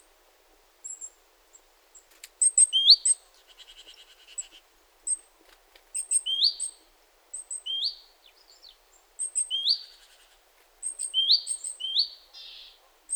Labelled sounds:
Great Tit (Parus major)